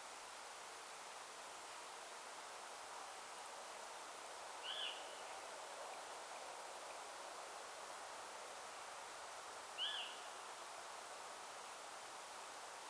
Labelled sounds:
Western Marsh Harrier (Circus aeruginosus)